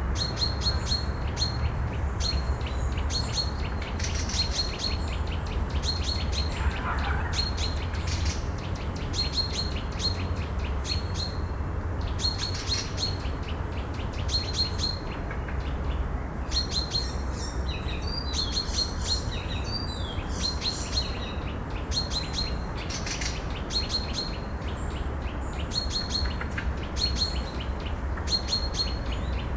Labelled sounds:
Common Chaffinch (Fringilla coelebs)
- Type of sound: alarm call